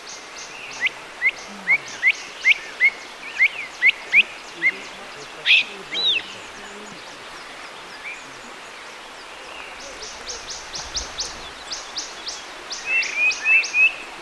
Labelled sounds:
Kessler's Thrush (Turdus kessleri)
- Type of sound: song
- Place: Baxi Forest, Sichuan Sheng, China
- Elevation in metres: 3000
- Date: 2015-06-01 11:00